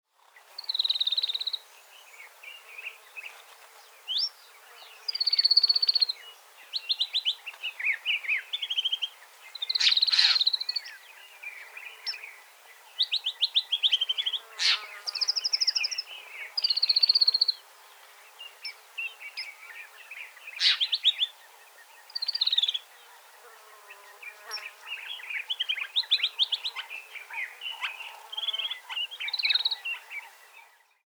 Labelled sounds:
Jameson's Firefinch (Lagonosticta rhodopareia)
- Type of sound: song
- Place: Nanzhila plains, Kafue National Park, Southern Province, Zambia
- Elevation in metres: 1000
- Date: 2020-07-11